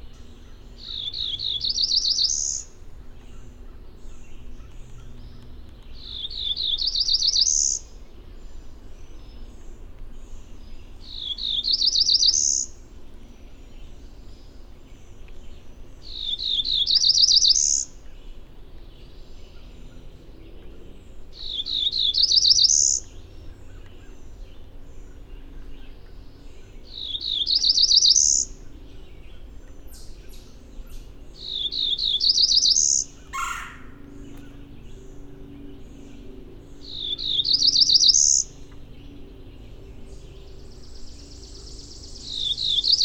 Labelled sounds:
Cerulean Warbler (Setophaga cerulea)
- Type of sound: song